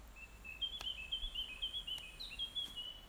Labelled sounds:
Eurasian Blackcap (Sylvia atricapilla)
- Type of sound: song
- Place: Sächsische Schweiz-Osterzgebirge (near Altenberg), Dresden, Sachsen, Germany
- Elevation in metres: 750
- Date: 2018-07-14 17:30
- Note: Song heard in dense coniferous forest, with irregular repetition